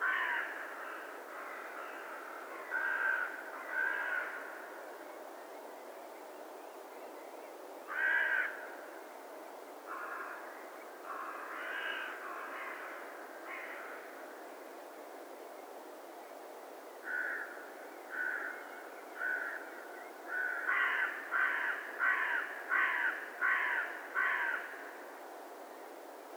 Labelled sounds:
Carrion Crow (Corvus corone)
- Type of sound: call